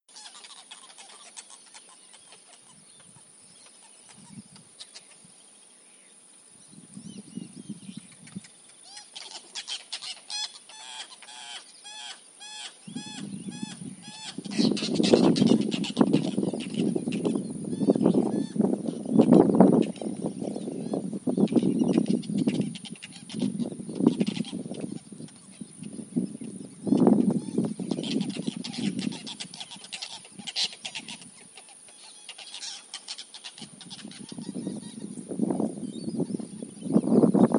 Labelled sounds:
Wattled Jacana (Jacana jacana)
- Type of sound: song
- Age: adult
- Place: Ciénaga de Moturo, Falcón, Venezuela
- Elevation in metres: 50
- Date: 2019-11-10 13:29